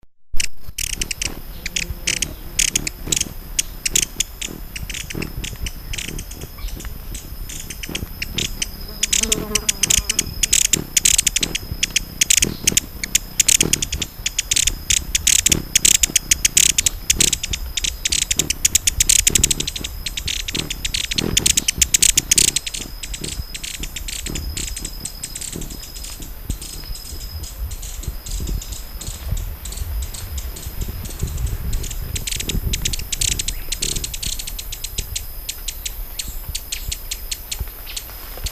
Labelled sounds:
Violet-capped Woodnymph (Thalurania glaucopis)
- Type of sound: flight call, song
- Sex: male
- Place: Piracicaba, São Paulo, Brazil
- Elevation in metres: 460
- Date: 2013-02-25 08:30